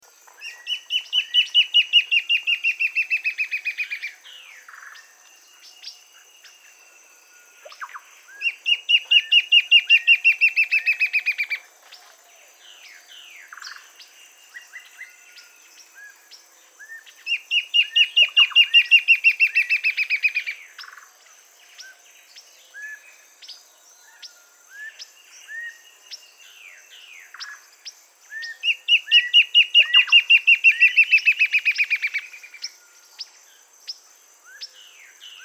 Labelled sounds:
Black-tailed Antbird (Myrmoborus melanurus)
- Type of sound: song
- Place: Yarinacocha, Ucayali, Peru
- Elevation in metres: 250
- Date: 2009-12-07 06:30